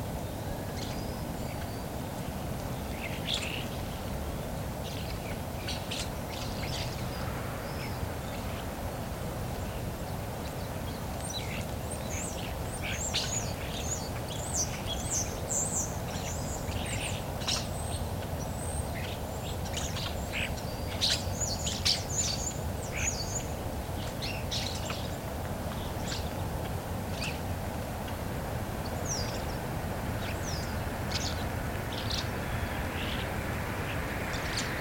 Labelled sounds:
Common Starling (Sturnus vulgaris)
- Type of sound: song